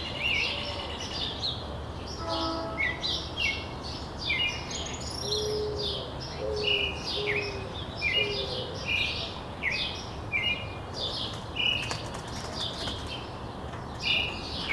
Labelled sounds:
Creamy-bellied Thrush (Turdus amaurochalinus)
- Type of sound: song